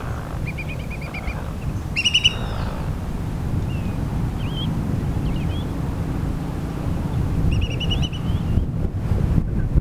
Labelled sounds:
Hudsonian Whimbrel (Numenius hudsonicus)
- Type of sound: flight call
- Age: adult
- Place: Icapuí, Ceará, Brazil
- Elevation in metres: 0
- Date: 2023-02-21 06:30